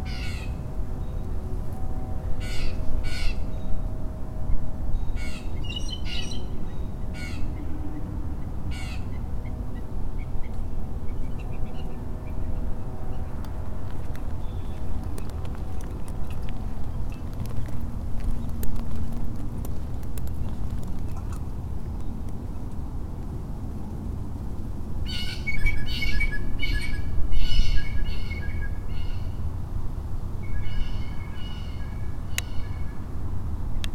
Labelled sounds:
Blue Jay (Cyanocitta cristata)